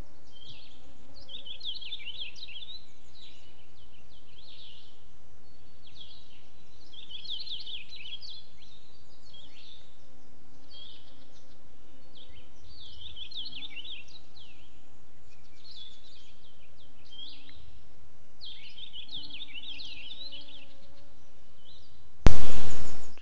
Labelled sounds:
Purple Finch (Haemorhous purpureus)
- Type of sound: song